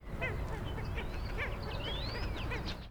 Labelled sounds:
Red-gartered Coot (Fulica armillata)
- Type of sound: call
- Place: Estero San Sebastián, San Antonio, Región de Valparaíso, Chile
- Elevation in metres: 10
- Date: 2017-07-08 18:00